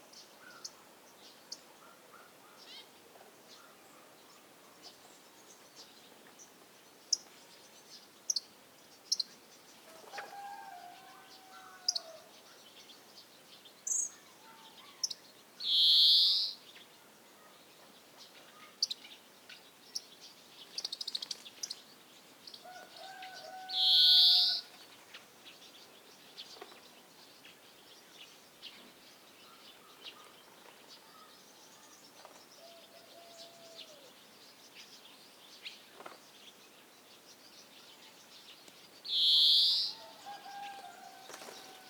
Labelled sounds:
European Greenfinch (Chloris chloris)
- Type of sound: song